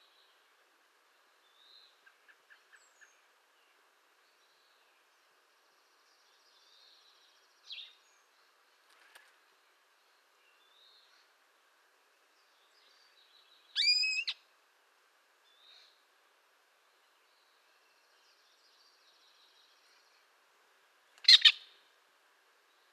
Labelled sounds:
Eared Quetzal (Euptilotis neoxenus)